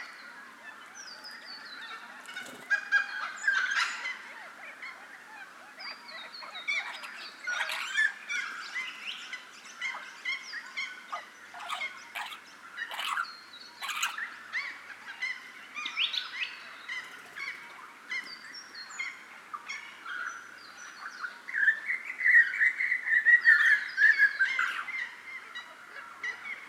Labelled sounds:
Spiny-cheeked Honeyeater (Acanthagenys rufogularis)